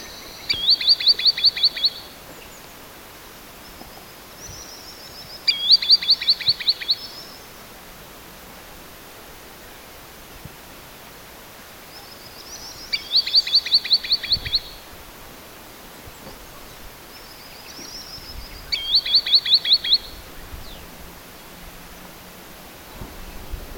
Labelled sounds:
Green Sandpiper (Tringa ochropus)
- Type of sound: call
- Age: adult
- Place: Ronda (El Pantanillo), Málaga, Andalucía, Spain
- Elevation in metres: 750
- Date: 2021-08-23 09:00